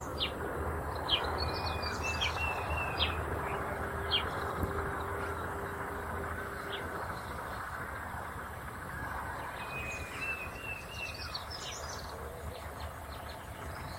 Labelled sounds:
Diederik Cuckoo (Chrysococcyx caprius)
- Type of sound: call
- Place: Rustenburg, Bojanala, North West, South Africa
- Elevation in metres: 1100
- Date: 2015-12-11 06:00
- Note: Bird heard calling from a tree in a large suburban garden in early summer